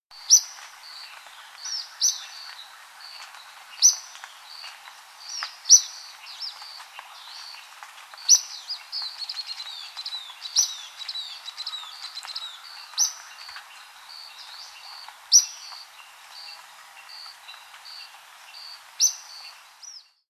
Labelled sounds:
Olive-faced Flatbill (Tolmomyias viridiceps)
- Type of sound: song
- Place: Pantiacolla Lodge, Madre de Dios, Peru
- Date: 2009-07-27 06:00
- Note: ID certainty 90%. (Archiv. tape 545 side A track 23 seq. A)